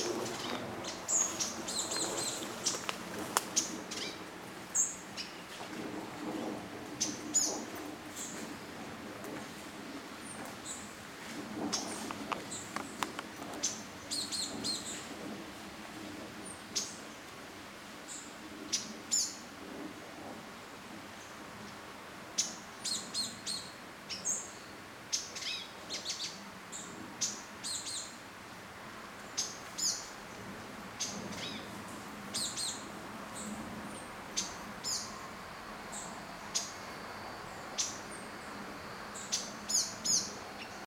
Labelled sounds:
Black-goggled Tanager (Trichothraupis melanops)
- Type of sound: song